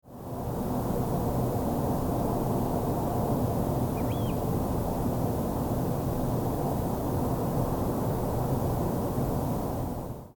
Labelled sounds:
Eurasian Oystercatcher (Haematopus ostralegus)
- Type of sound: nocturnal flight call
- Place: Pihlajamäki, Helsinki, Uusimaa, Finland
- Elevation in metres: 40
- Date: 2020-04-26 23:09